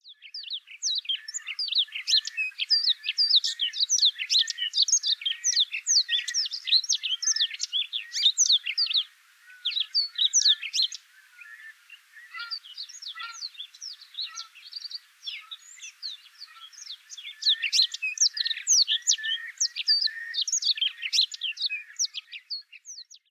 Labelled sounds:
Black-throated Canary (Crithagra atrogularis)
- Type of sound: song
- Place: JB Marks Local Municipality, Southern DC, North West, South Africa
- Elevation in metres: 1400
- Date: 2019-09-22 06:30
- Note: Bird singing from top of bare tree. Wind noise reduced